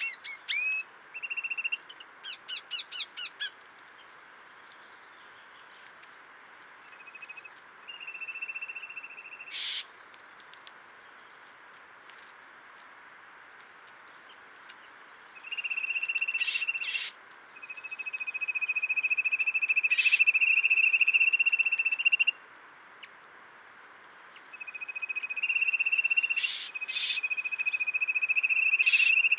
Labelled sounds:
Corsican Nuthatch (Sitta whiteheadi)